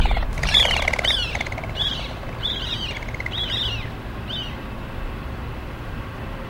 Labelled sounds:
Snow Mountain Quail (Synoicus monorthonyx)
- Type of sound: flight call
- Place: Grasberg, Freeport, Snow Mts, Papua, Indonesia
- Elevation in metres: 4500
- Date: 1997-02-04 09:11